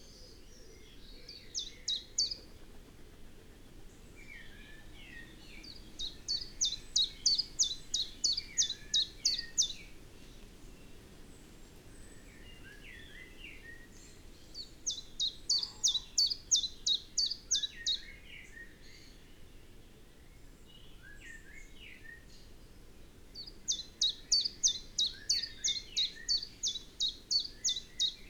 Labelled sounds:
Common Chiffchaff (Phylloscopus collybita)
- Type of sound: song